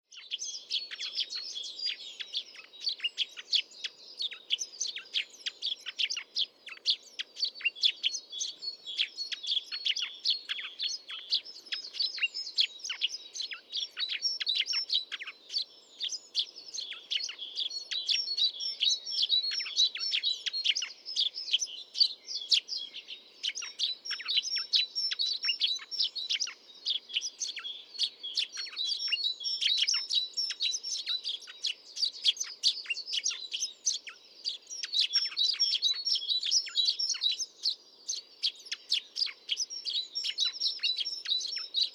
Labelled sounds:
Eurasian Tree Sparrow (Passer montanus)
- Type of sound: song
- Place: Källedalen, Fröstorp, Tibro, Västergötland, Sweden
- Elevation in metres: 140
- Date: 2018-05-03 04:44